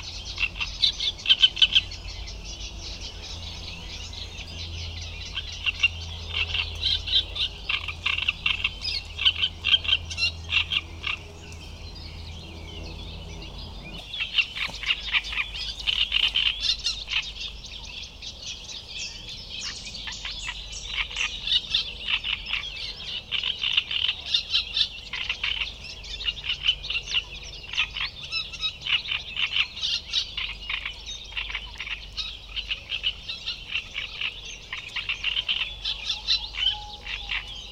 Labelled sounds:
Great Reed Warbler (Acrocephalus arundinaceus)
- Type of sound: song